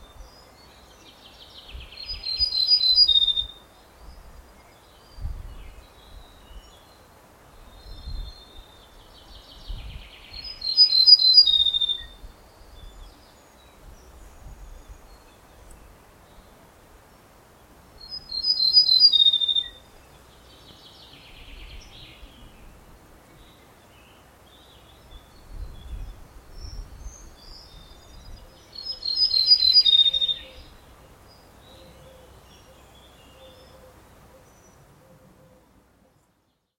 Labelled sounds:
Ortolan Bunting (Emberiza hortulana)
- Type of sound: song